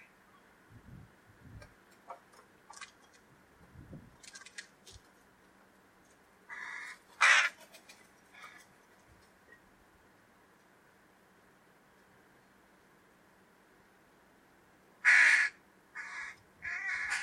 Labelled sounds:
Hooded Crow (Corvus cornix)